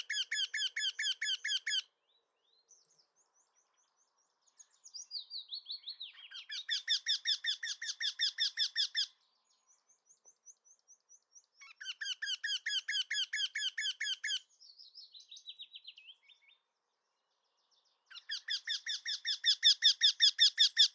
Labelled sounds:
Eurasian Wryneck (Jynx torquilla)